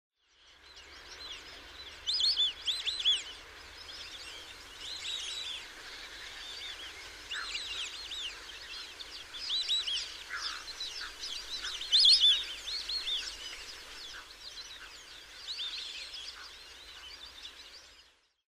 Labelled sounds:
White-faced Whistling Duck (Dendrocygna viduata)
- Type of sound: call
- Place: Tsarasaotra park, Antananarivo, Madagascar
- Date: 2012-10-15 08:00